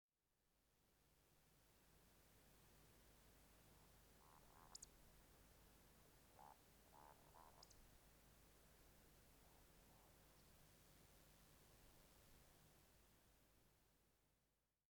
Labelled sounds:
Eurasian Woodcock (Scolopax rusticola)
- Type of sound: call
- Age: adult
- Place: Rùm, Highland Council, Scotland, United Kingdom
- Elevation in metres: 10
- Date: 2022-05-03 04:18